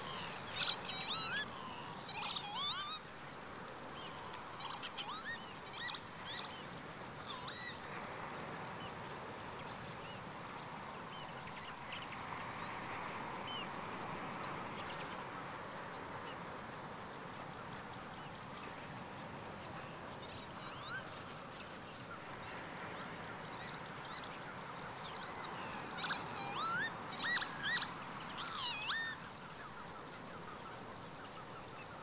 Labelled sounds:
Northern Lapwing (Vanellus vanellus)
- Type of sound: nocturnal flight call